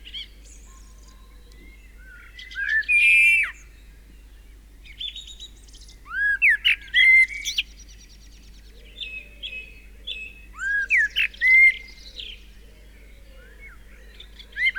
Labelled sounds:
Common Blackbird (Turdus merula)
- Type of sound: song
- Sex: male
- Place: Ryedale District (near Helperthorpe), North Yorkshire, England, United Kingdom
- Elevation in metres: 80
- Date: 2014-03-23 05:16